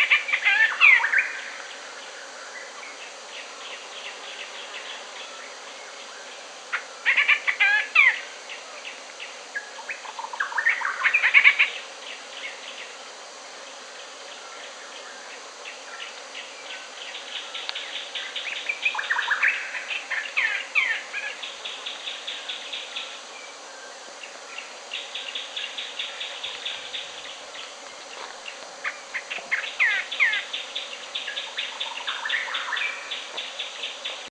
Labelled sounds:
Grey-olive Greenbul (Phyllastrephus cerviniventris)
- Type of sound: song